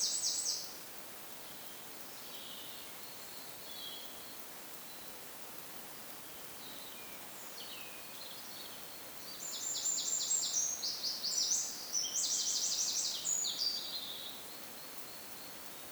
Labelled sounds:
Eurasian Wren (Troglodytes troglodytes)
- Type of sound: song